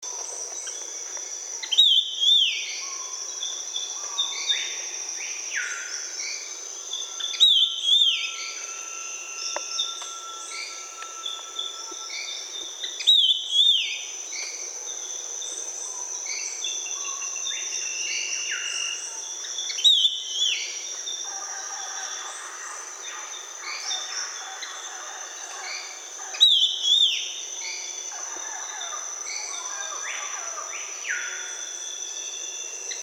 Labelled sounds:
Ringed Antpipit (Corythopis torquatus)
- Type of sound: song
- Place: Brazil Porto Velho, Rondônia, Brazil
- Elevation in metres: 110
- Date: 2011-10-22 08:30